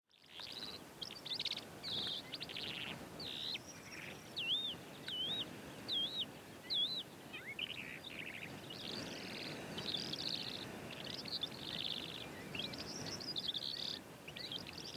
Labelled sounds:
Calandra Lark (Melanocorypha calandra)
- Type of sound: imitation, song, mimicry/imitation
- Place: Bandar-e Torkman, Golestan Province, Iran
- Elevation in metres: -30
- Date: 2022-04-25 11:00